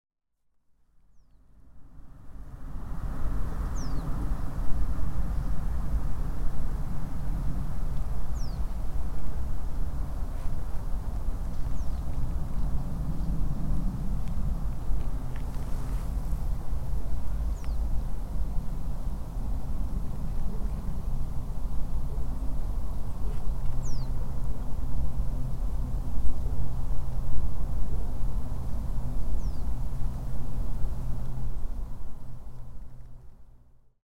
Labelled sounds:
Common Reed Bunting (Emberiza schoeniclus)
- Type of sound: call
- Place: Prague, Hlavní město Praha, Prague, Czech Republic
- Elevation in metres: 240
- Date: 2016-11-09 12:00